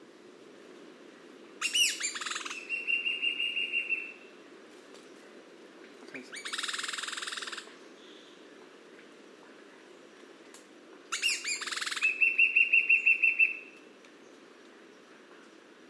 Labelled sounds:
East Amazonian Fire-eye (Pyriglena leuconota)
- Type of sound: call, song
- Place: Murici Serra de Ouro, Alagoas, Brazil
- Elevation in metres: 480
- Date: 2017-03-10 10:00